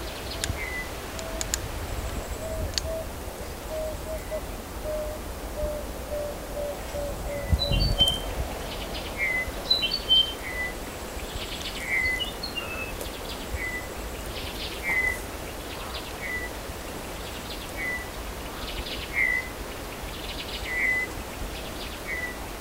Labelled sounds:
Brown-throated Wattle-eye (Platysteira cyanea)
- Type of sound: song